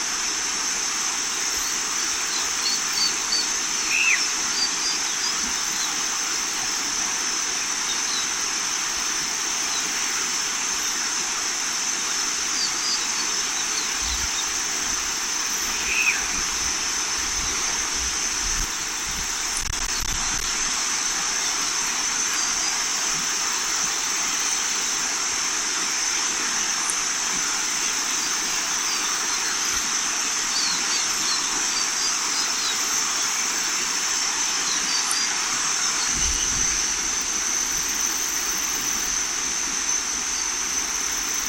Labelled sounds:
Dwarf Sparrowhawk (Accipiter nanus)
- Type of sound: call
- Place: Lore Lindu National Park, Sulawesi, Indonesia
- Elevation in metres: 1900
- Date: 2014-09-09 10:30